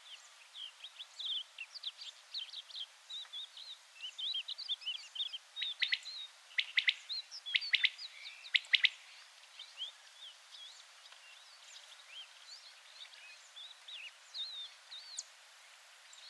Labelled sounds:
Common Quail (Coturnix coturnix)
- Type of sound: song